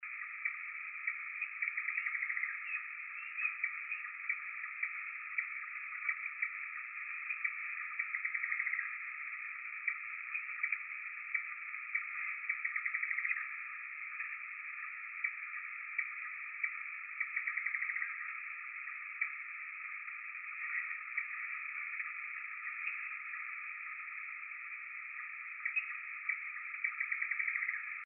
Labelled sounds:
Indian Nightjar (Caprimulgus asiaticus)
- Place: Veal Krous, Cambodia
- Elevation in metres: 60
- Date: 2009-02-02